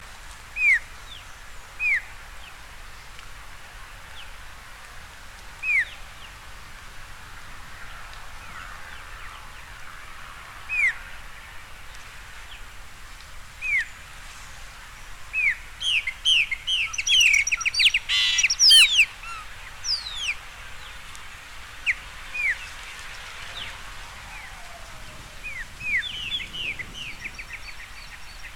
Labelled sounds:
Chopi Blackbird (Gnorimopsar chopi)
- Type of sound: call
- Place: Chapada dos Guimaraes, Mato Grosso, Brazil
- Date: 2005-07-18 16:30
- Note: ID certainty 95%. (Archiv. tape 371 side A track 15 seq. A)